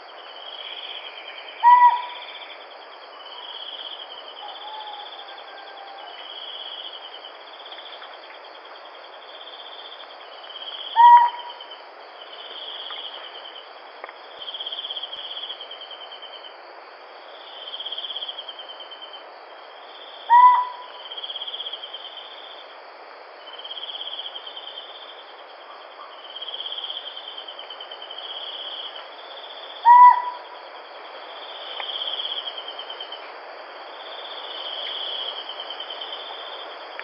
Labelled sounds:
Rinjani Scops Owl (Otus jolandae)
- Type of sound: song